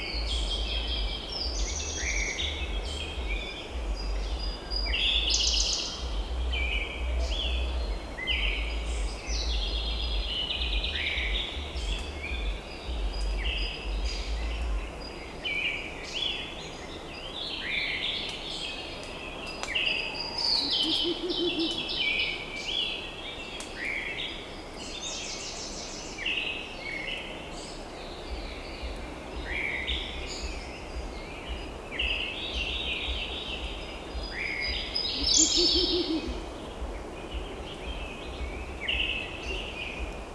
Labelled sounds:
Ural Owl (Strix uralensis)